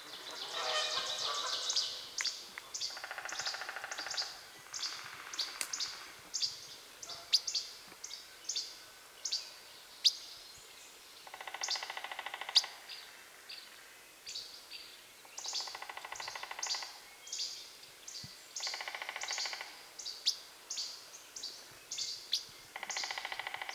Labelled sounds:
Least Flycatcher (Empidonax minimus)